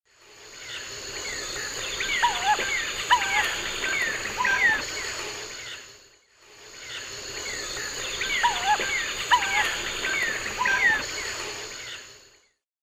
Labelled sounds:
Purple-throated Fruitcrow (Querula purpurata)
- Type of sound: flight call
- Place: Orellana: Laguna Añangu ('Napo Wildlife Center'), s-bank Río Napo, Ecuador
- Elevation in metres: 240